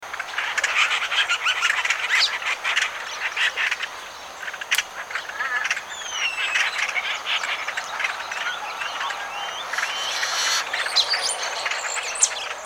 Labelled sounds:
Yellow-headed Blackbird (Xanthocephalus xanthocephalus)
- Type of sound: call
- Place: Laguna Zapotlán, Jalisco, Mexico
- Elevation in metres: 1500
- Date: 2015-04-07 08:51